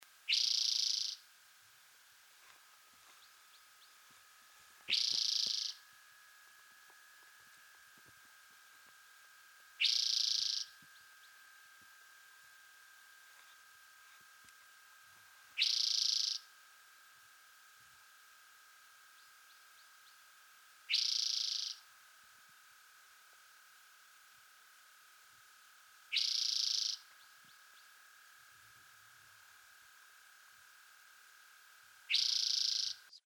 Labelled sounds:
Spotted Towhee (Pipilo maculatus)
- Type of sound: song
- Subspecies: megalonyx
- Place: Rose Mine Valley, San Bernardino Mountains, San Bernardino, California, United States
- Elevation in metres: 1900
- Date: 1998-05-17
- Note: coastal type with slight intro flourish